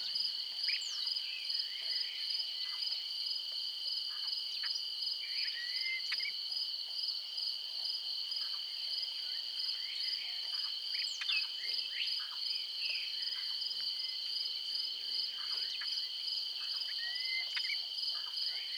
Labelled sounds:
Hooded Oriole (Icterus cucullatus)